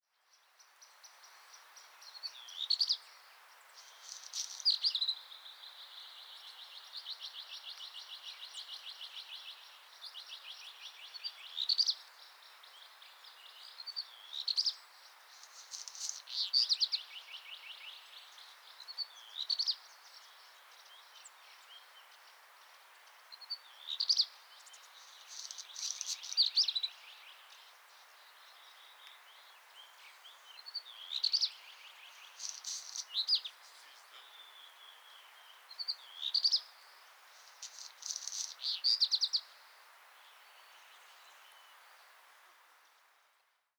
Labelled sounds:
Black Redstart (Phoenicurus ochruros)
- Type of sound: subsong
- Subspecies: ochruros
- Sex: male
- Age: adult
- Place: Vardzia, Samtskhe-Javakheti, Georgia
- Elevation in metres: 1300
- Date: 2021-09-22 07:00